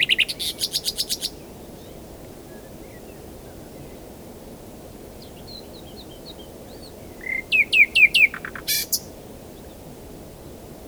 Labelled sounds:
Common Nightingale (Luscinia megarhynchos)
- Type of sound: song